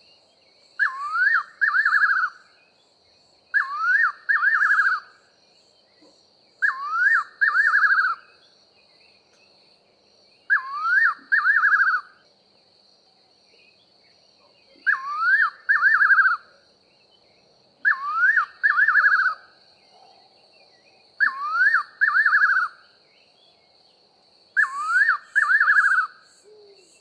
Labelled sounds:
Fiery-necked Nightjar (Caprimulgus pectoralis)
- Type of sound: song